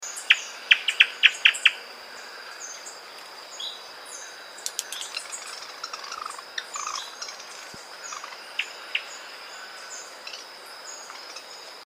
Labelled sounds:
Ruddy Tody-Flycatcher (Poecilotriccus russatus)
- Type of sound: call, subsong?
- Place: La Escalera, Bolívar, Venezuela
- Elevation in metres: 1400
- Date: 2009-03-22